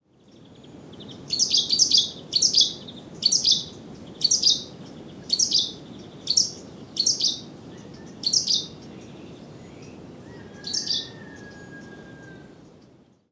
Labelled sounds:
Cetti's Warbler (Cettia cetti)
- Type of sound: subsong
- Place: Ribeira do Almagem Zona Norte, Tavira, Faro, Portugal
- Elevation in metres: 10
- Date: 2022-03-20 08:07